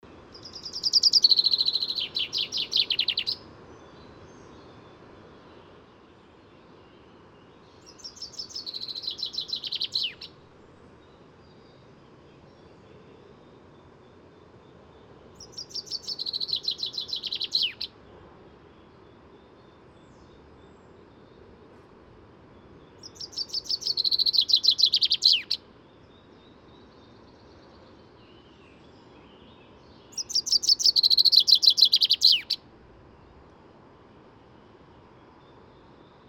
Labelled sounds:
Common Chaffinch (Fringilla coelebs)
- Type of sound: song
- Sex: male
- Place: El Segrià (near Alcoletge), Lleida, Catalunya, Spain
- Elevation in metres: 160
- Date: 2018-07-01 13:00